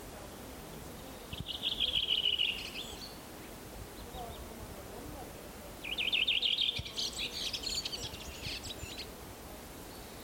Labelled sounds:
Redwing (Turdus iliacus)
- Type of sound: song
- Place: Stora Tuvan, Umeälvens delta nature reserve, Umeå, Västerbotten County, Sweden
- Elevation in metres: 0
- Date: 2013-05-08 09:48